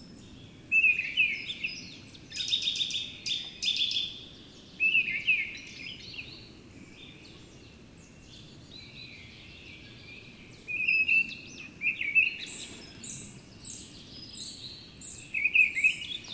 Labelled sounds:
Mistle Thrush (Turdus viscivorus)
- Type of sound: song